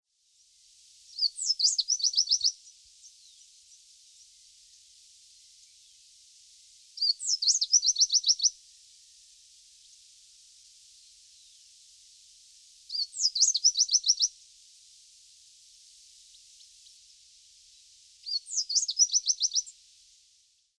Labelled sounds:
Yellow-headed Brushfinch (Atlapetes flaviceps)
- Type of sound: Song
- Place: Colombia Finca Yerbabuenal (sobre Toche), canon del rio Toche, Tolima, Colombia
- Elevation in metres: 2500
- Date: 1998-06-24